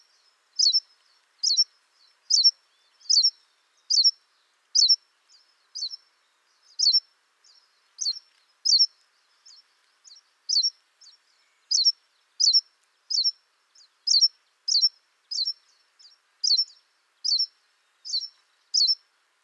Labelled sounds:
Hume's Leaf Warbler (Phylloscopus humei)
- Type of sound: call
- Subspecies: mandellii
- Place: Wu Ling Shan, Cheng De Shi, Hebei Province, China
- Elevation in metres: 1850
- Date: 2010-06-09 10:30
- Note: Mixed woodland with shrub understorey. Normalised, 12dB HP 2kHz